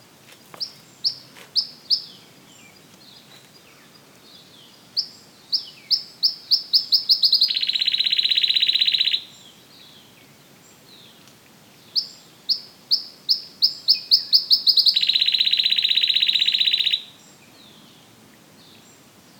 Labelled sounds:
Knysna Warbler (Bradypterus sylvaticus)
- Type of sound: song